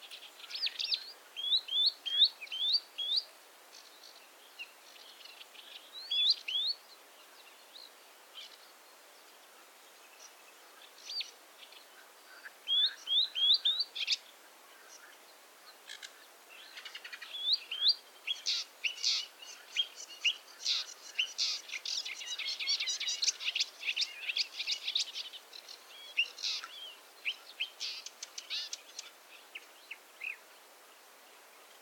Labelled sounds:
Marsh Warbler (Acrocephalus palustris)
- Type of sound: song
- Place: near Jagłowo, Gmina Suchowola, Sokółka County, podlaskie, Poland
- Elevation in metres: 110
- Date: 2022-06-05 17:20
- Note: river with dense bushes, wet meadow - 2 birds (males?)